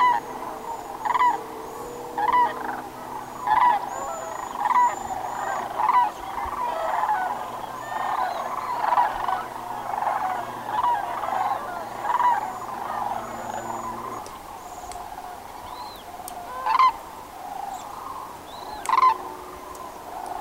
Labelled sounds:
Sandhill Crane (Antigone canadensis)
- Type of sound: call